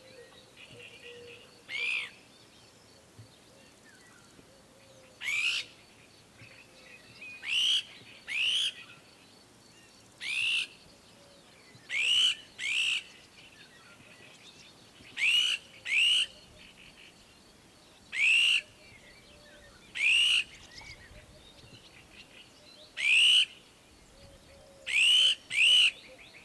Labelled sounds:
Iberian Magpie (Cyanopica cooki)